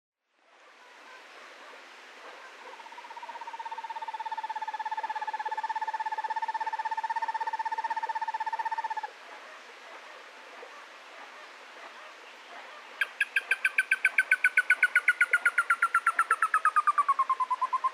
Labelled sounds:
Slaty Bristlefront (Merulaxis ater)
- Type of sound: song
- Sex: male
- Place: Delfim Moreira, Delfim Moreira, Minas Gerais, Brazil
- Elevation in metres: 1800
- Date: 2015-01-18 09:12